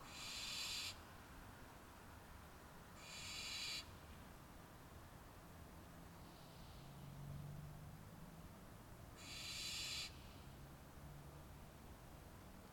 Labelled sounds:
Western Barn Owl (Tyto alba)